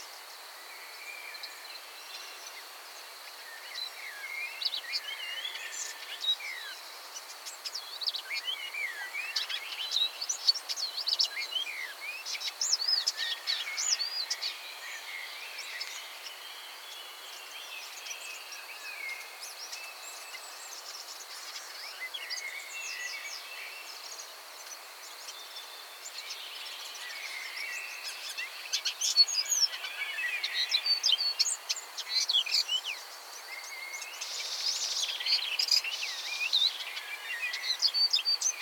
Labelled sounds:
Icterine Warbler (Hippolais icterina)
- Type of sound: song